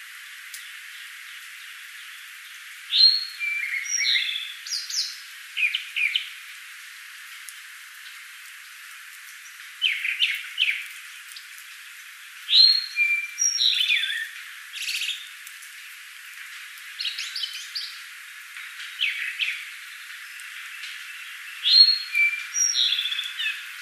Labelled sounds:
Eastern Towhee (Pipilo erythrophthalmus)
- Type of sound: song